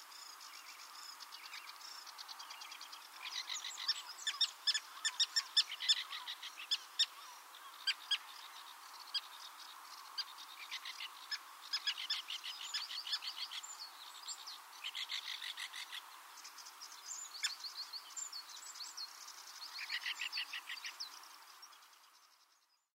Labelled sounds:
Common Tern (Sterna hirundo)